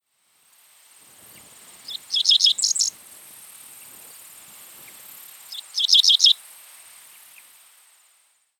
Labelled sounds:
Dickcissel (Spiza americana)
- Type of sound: song
- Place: Sheyenne National Grassland - McLeod, Richland County, North Dakota, United States
- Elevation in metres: 320
- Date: 2018-07-23 12:00